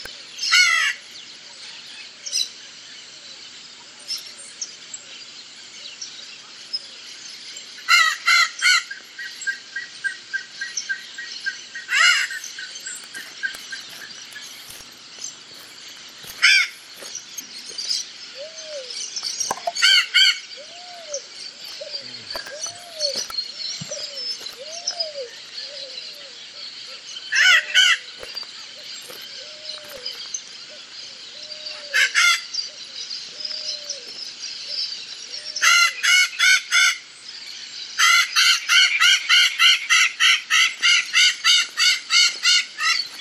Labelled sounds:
Red-shouldered Macaw (Diopsittaca nobilis)
- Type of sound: song